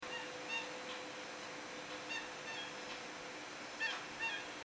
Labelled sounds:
Eurasian Coot (Fulica atra)
- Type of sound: nocturnal flight call
- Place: Nantes, Loire-Atlantique, Pays de la Loire, France
- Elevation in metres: 40
- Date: 2021-02-24 00:30
- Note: Plutôt une foulque, en effet